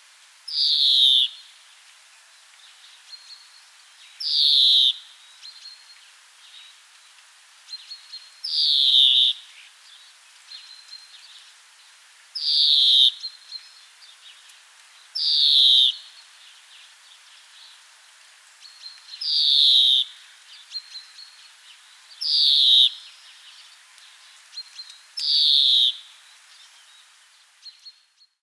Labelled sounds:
European Greenfinch (Chloris chloris)
- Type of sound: song